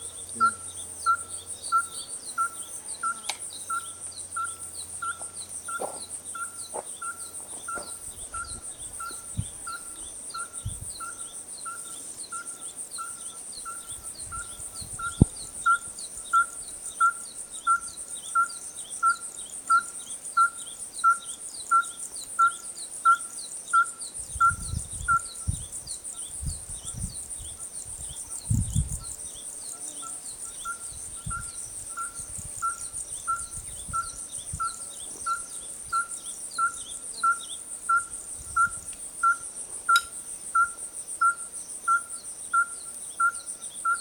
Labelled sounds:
Yellow-fronted Tinkerbird (Pogoniulus chrysoconus)
- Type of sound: song
- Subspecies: chrysoconus
- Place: Shai Hills Reserve, Ghana
- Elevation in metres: 30
- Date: 2021-10-28 11:00